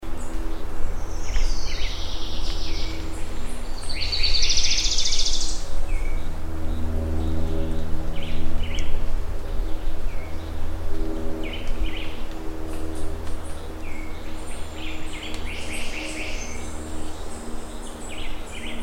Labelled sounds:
Adelaide's Warbler (Setophaga adelaidae)
- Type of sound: song
- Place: Cambalache State Forest, Puerto Rico
- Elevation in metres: 30
- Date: 2014-03-03 09:47